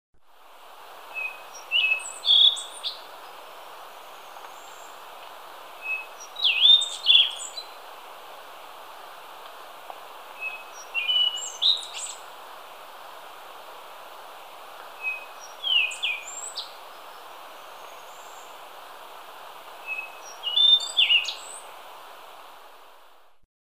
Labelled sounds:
Rufous-brown Solitaire (Cichlopsis leucogenys)
- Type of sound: song
- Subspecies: chubbi
- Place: Nariño: Río Ñambí, Colombia
- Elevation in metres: 1250
- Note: Moore et al. 2013: Bird Sounds of Ecuador DVD. First phrase looped once